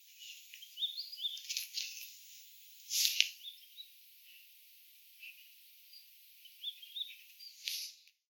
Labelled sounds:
Woodlark (Lullula arborea)
- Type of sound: flight call
- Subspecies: pallida
- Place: Atakent Sitesi, Ankara, Turkey
- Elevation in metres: 1100
- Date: 2021-11-04 07:00